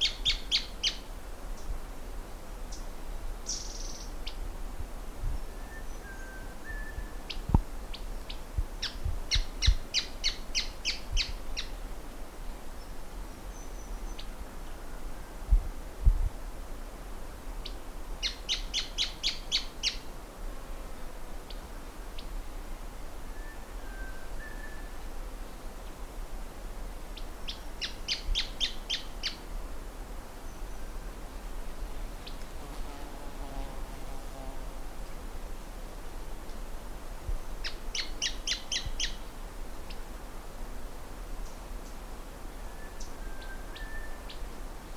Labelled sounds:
White-throated Tyrannulet (Mecocerculus leucophrys)